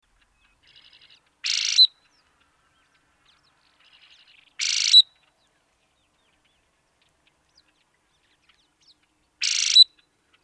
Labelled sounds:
Somali Fiscal (Lanius somalicus)
- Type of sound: song
- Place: Awash National Park, Ethiopia
- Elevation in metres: 1000
- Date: 2014-12-25 07:20
- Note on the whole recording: natural vocalization; songs from a bird perched on top of a tall bush in open, tall grassland